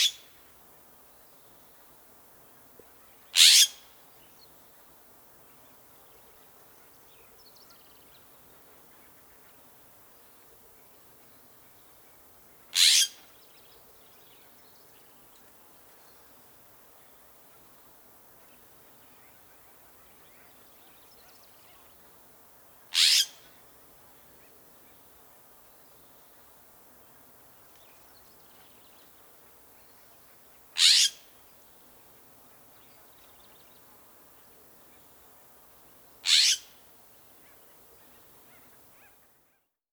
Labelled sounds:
California Scrub Jay (Aphelocoma californica)
- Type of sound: call